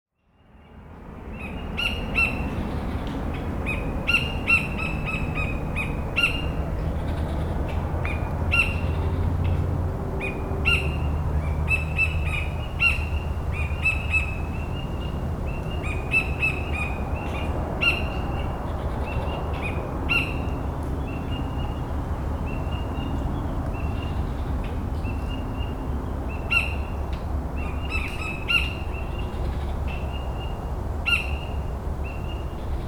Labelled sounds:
Torresian Kingfisher (Todiramphus sordidus)
- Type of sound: call
- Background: Rhipidura albiscapa (distant)
- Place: Wynnum, Queensland, Australia
- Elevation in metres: 0
- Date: 2013-11-18 13:30
- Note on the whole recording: Recording made in area adjacent to major arterial road and under flight path of Brisbane airport. Numerous birds spatially distributed and calling frequently under canopy of extensive tidal mangrove forest; occasionally, two or more birds gathering in close proximity in same tree, exhibiting curious flight dance behaviour and pecking/probing of mangrove trunk. Hot, humid, bright day, little cloud, breezes, tide receding